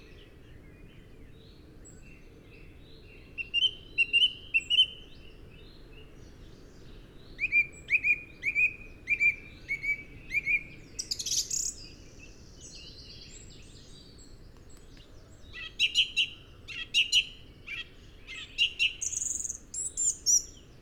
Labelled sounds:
Song Thrush (Turdus philomelos)
- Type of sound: song